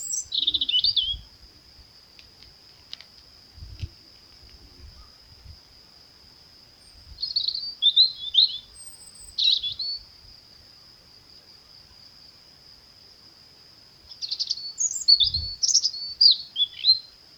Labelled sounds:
European Robin (Erithacus rubecula)
- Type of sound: song